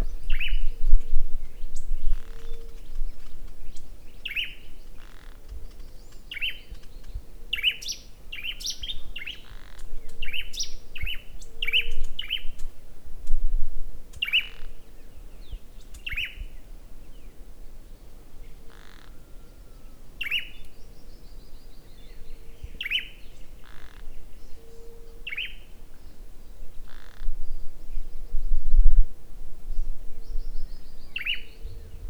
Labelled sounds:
Superciliated Wren (Cantorchilus superciliaris)
- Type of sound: alarm call, call, song
- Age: adult
- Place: Puna, subida al cerro Zambapala, Guayaquil, Guayas, Ecuador
- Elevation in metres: 40
- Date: 2016-07-16 15:00
- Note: Arid scrub near dry woodland remnants